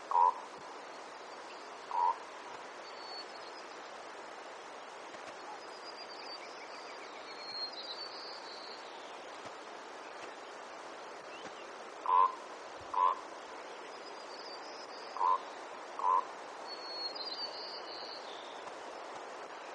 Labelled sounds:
Northern Raven (Corvus corax)
- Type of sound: call